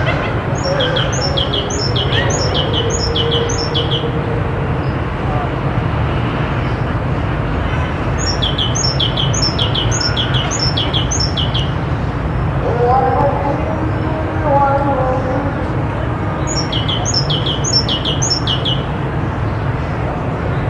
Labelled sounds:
Great Tit (Parus major)
- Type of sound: song